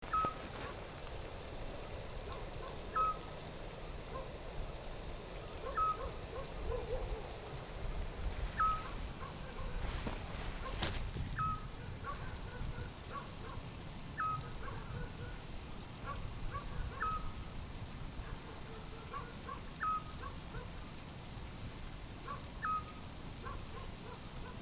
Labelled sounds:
Eurasian Scops Owl (Otus scops)
- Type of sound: song
- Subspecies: pulchellus
- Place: Zhabagly, Tulkibas, South Kazakhstan, Kazakhstan
- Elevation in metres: 1900
- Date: 2014-05-14 03:30